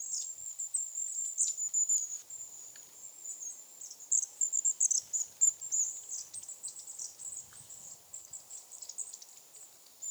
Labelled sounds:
Long-tailed Tit (Aegithalos caudatus)